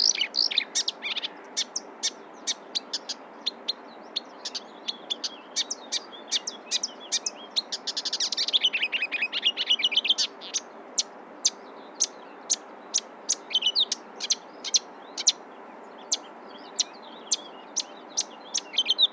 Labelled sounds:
Marsh Warbler (Acrocephalus palustris)
- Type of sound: song